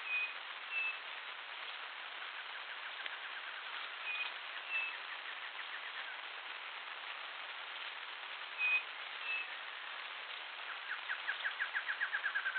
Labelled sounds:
Striped Cuckoo (Tapera naevia)
- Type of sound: song